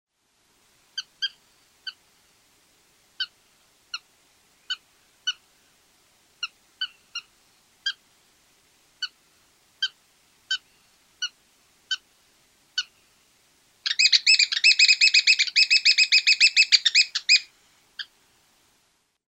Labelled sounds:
Des Murs's Wiretail (Sylviorthorhynchus desmurii)
- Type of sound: call, song
- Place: Parque Nacional Lanin (Termas de Epulaufquen), Neuquen, Argentina